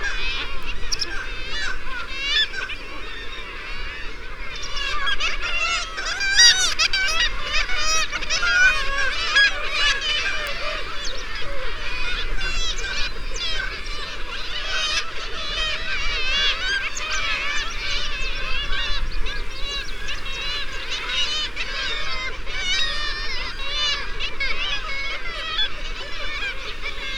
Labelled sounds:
Black-legged Kittiwake (Rissa tridactyla)